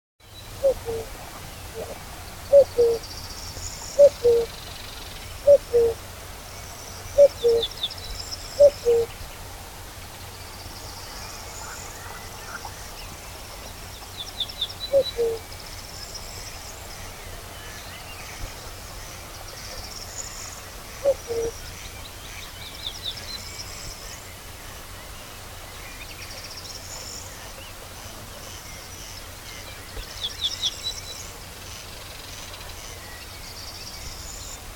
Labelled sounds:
Common Cuckoo (Cuculus canorus)
- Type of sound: song
- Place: Sveti Iliya, Strelcha, Pazardzhik Province, Bulgaria
- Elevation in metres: 480
- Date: 2015-05-03 20:00